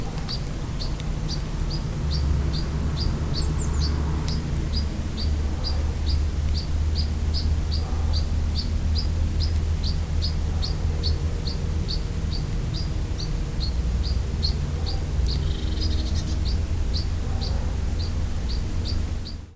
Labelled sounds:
European Pied Flycatcher (Ficedula hypoleuca)
- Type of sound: call
- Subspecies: hypoleuca
- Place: Le Beaucet, Vaucluse, France
- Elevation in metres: 260
- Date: 2013-08-22 09:00
- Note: Migrant calling while perched, prob. juvenile